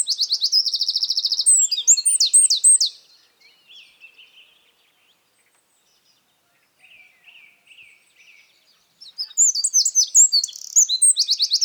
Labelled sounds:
Eurasian Wren (Troglodytes troglodytes)
- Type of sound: song